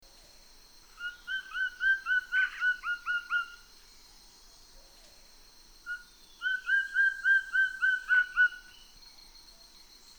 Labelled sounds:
White-streaked Antvireo (Dysithamnus leucostictus)
- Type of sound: song
- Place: Wildsumaco, 5km NW Guagua Sumaco, Napo, Ecuador
- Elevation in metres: 1400
- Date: 2011-01-27 10:00
- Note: song from a male bird, female was nearby; the pair was part of a small understorey flock